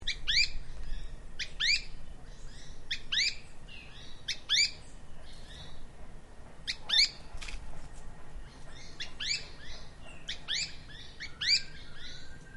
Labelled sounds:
Azara's Spinetail (Synallaxis azarae)
- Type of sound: song
- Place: FUNDEGAR ('Rio Blanco'), Manizales, Caldas, Colombia
- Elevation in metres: 2500
- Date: 2011-02-03 07:50